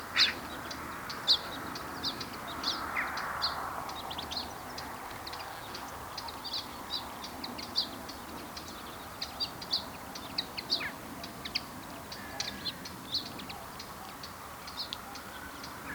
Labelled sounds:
Common Linnet (Linaria cannabina)
- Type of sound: call
- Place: Davron, Yvelines, Île-de-France, France
- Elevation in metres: 110
- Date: 2021-09-11 07:30